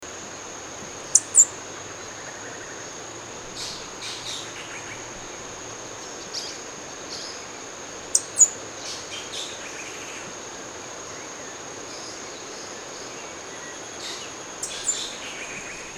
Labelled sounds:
Chestnut-capped Warbler (Basileuterus delattrii)
- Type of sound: call
- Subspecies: delattrii
- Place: Limonar track, above Mapastepec, Chiapas, Mexico
- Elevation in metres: 300
- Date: 2015-03-30 17:30
- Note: natural vocalization; calls from one of a pair of birds moving low through dense grow in a shade coffee plantation, just above a large river. 'Chestnut-capped' Warbler